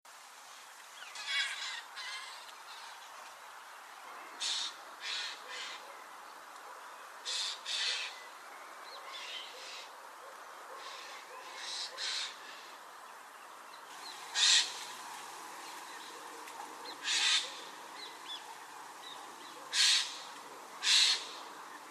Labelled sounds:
Eurasian Jay (Garrulus glandarius)
- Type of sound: call
- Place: Handschuhsheimer Feld, (near Heidelberg), Baden-Württemberg, Germany
- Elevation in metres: 110
- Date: 2019-07-07 06:05